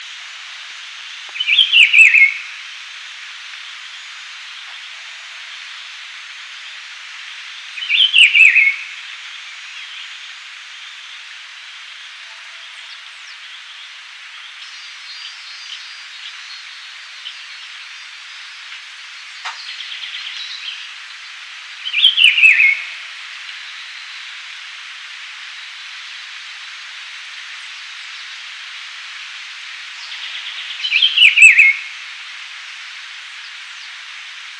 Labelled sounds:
Rufous-browed Peppershrike (Cyclarhis gujanensis)
- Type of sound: song
- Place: Roura, Beauséjour, French Guiana
- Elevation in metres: 110
- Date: 2018-03-29 10:00